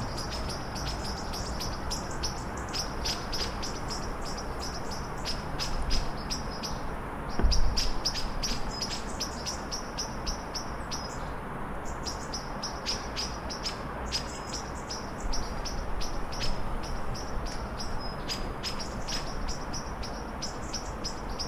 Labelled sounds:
Black-throated Thrush (Turdus atrogularis)
- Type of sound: call